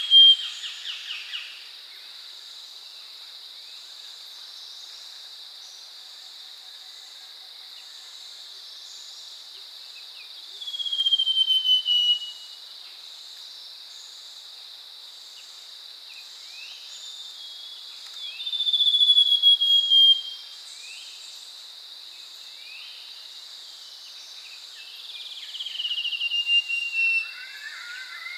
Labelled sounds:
Chestnut-bellied Fantail (Rhipidura hyperythra)
- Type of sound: song